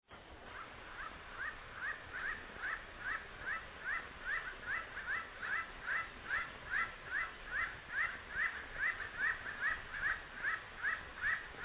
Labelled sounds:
Groove-billed Toucanet (Aulacorhynchus sulcatus)
- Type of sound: call
- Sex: female, male
- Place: Parque Nacional Henri Pittier, Aragua, Venezuela
- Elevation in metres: 1800
- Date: 2004-02-28 09:30
- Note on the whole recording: Repeated calls of a toucanet trio. Mostly perched in trees 15-20 m high, sometimes eating Cecropia catkins